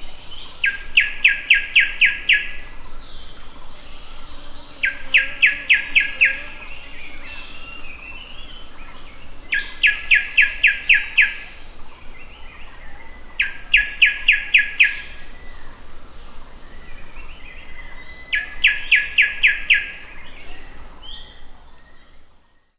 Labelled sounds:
Pin-striped Tit-Babbler (Mixornis gularis)
- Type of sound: song